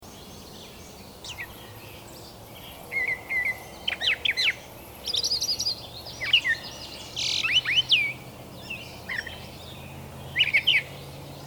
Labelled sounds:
Brown Thrasher (Toxostoma rufum)
- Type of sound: song
- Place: Watts Flats WMA, Town of Harmony (near Ashville), Chautauqua County, New York, United States
- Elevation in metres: 440
- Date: 2016-05-22 07:30
- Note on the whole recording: No boost used, no interval shortening used